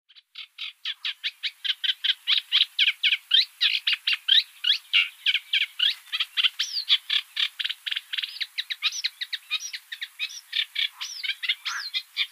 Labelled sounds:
Eurasian Reed Warbler (Acrocephalus scirpaceus)
- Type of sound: song
- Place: Laarne, East Flanders, Flemish Region, Belgium
- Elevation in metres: 5
- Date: 2013-05-30 15:00